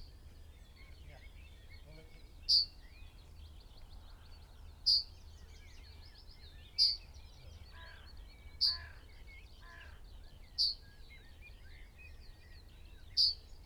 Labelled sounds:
Yellowhammer (Emberiza citrinella)
- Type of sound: call